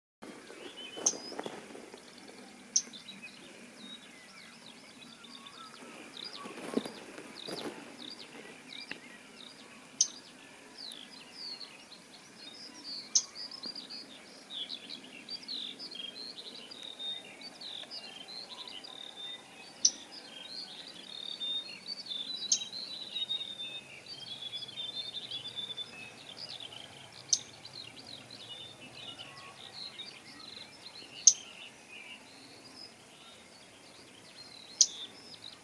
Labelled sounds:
New Zealand Fernbird (Poodytes punctatus)
- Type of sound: call, song
- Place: Kawakawa, Far North District, Northland, New Zealand
- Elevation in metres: 0
- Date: 2022-10-25 06:30
- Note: Lots of Fernbirds vocalizing here in the hour around sunrise in rows of mangroves lining side of road passing through rush-saltmarsh. Mild noise filter